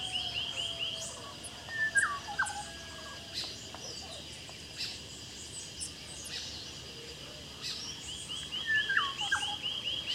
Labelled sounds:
Yellow-tufted Dacnis (Dacnis egregia)